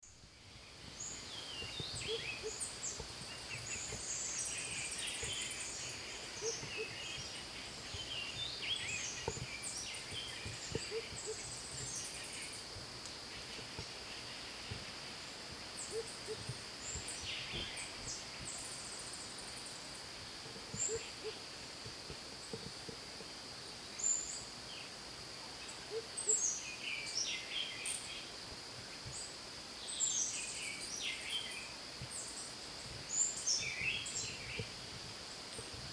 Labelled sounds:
Lesson's Motmot (Momotus lessonii)
- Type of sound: call
- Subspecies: lessonii
- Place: Selva Negra, Nicaragua
- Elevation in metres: 1200
- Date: 2011-03-30